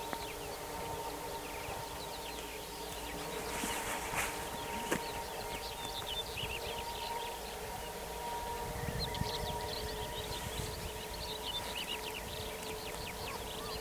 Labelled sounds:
Red-headed Bunting (Emberiza bruniceps)
- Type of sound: song